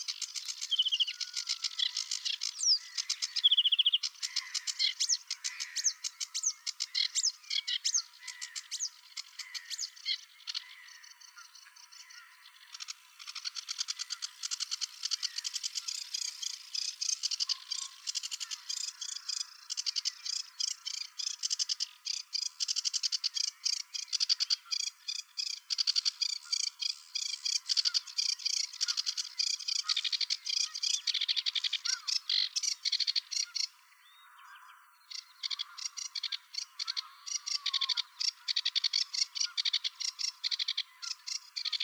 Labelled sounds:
Sedge Warbler (Acrocephalus schoenobaenus)
- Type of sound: song